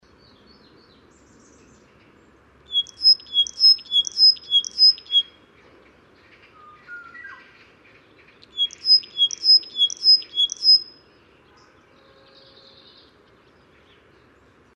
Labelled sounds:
Forest Wagtail (Dendronanthus indicus)
- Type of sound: song
- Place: Huairou Reservoir, Beijing, China
- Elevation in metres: 60
- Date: 2015-05-21 05:30